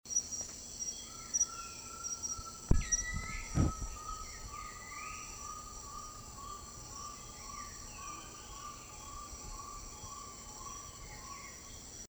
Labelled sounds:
Rufous-fronted Wood Quail (Odontophorus erythrops)
- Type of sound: song
- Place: 30km SE San Lorenzo, Esmeraldas, Ecuador
- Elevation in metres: 120
- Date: 1997-07-24 06:30
- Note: Natural song of unseen bird in moderately-disturbed tropical forest